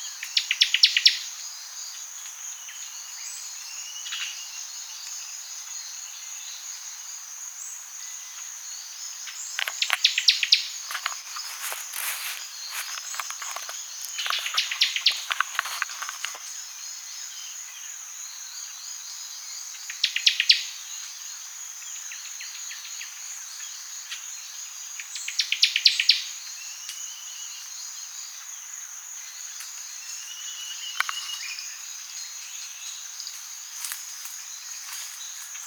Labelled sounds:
Common Newtonia (Newtonia brunneicauda)
- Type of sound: call